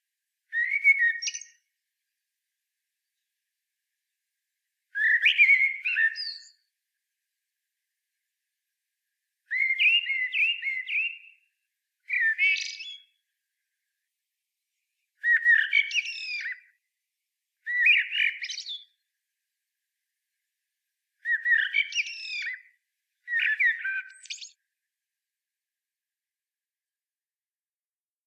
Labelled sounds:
Common Blackbird (Turdus merula)
- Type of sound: song